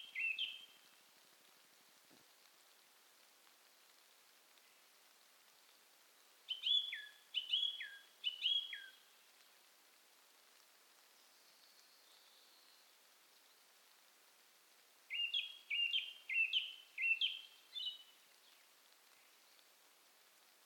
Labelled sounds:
Song Thrush (Turdus philomelos)
- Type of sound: song